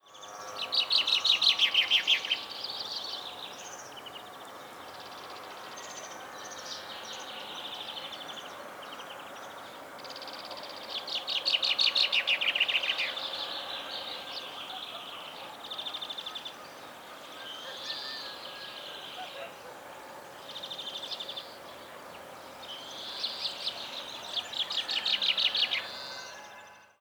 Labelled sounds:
Common Chaffinch (Fringilla coelebs)
- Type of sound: song
- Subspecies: africana
- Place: Qalat -As-Sanan, Kalaa Senan, Kef, Tunisia
- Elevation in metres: 750
- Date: 2016-02-22 08:20